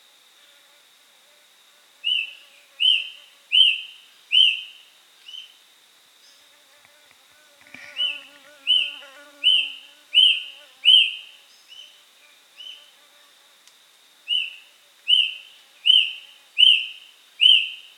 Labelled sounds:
Rusty-breasted Cuckoo (Cacomantis sepulcralis)
- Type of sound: song